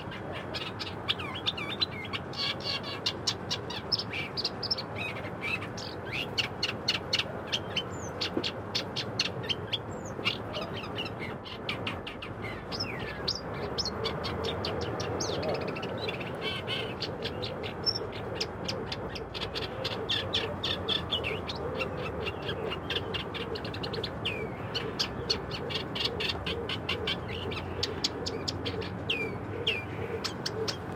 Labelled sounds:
African Reed Warbler (Acrocephalus baeticatus)
- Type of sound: song